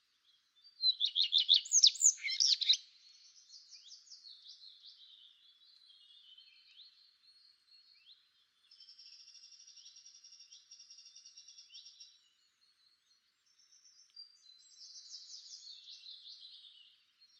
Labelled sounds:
Common Redstart (Phoenicurus phoenicurus)
- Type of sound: song